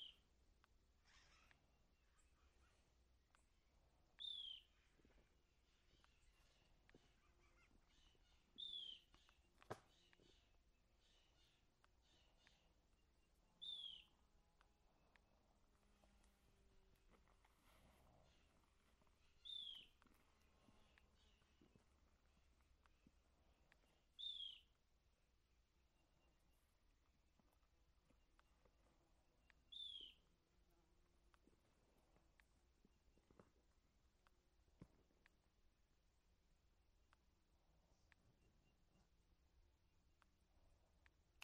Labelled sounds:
Sierra Nevada Antpitta (Grallaria spatiator)
- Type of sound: call